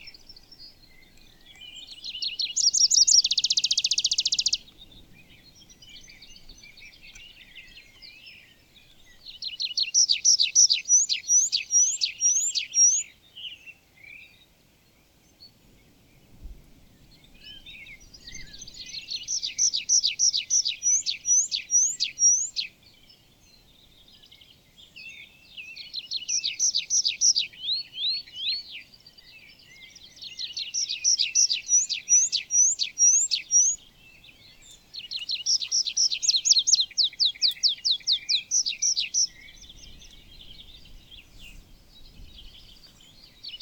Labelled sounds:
Tree Pipit (Anthus trivialis)
- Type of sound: song
- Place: Viborg, Viborg Municipality, Central Denmark Region, Denmark
- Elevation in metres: 40
- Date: 2020-06-07 10:00